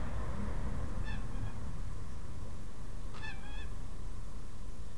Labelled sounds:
Eurasian Coot (Fulica atra)
- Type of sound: flight call, nocturnal flight call
- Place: Bempton, East Riding of Yorkshire, England, United Kingdom
- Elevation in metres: 70
- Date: 2023-02-20 23:00